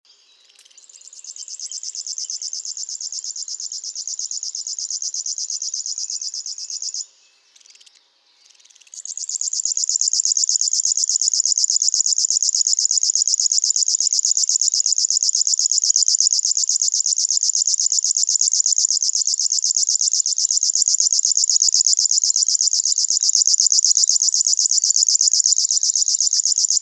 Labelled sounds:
River Warbler (Locustella fluviatilis)
- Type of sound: song
- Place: Vlassenbroekse Polder, Dendermonde, Oost-Vlaanderen, Belgium
- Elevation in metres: 0
- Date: 2017-06-02